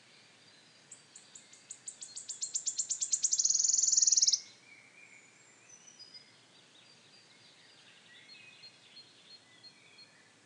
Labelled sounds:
Wood Warbler (Phylloscopus sibilatrix)
- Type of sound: song